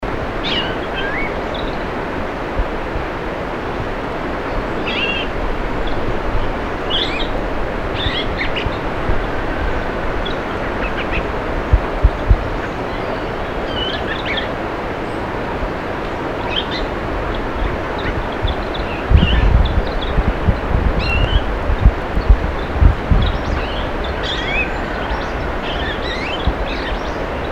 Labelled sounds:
Clay-colored Thrush (Turdus grayi)
- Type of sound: call
- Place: Los Alpes, Coronado, San Jose, Costa Rica
- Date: 2009-08-23 6:29